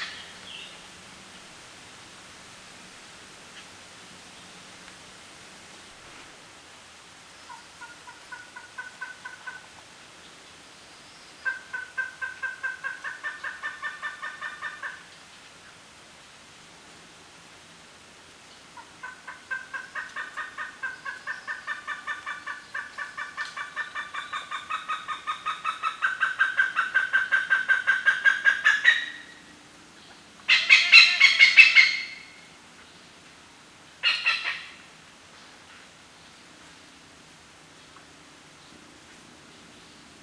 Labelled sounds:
Oriental Pied Hornbill (Anthracoceros albirostris)
- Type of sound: song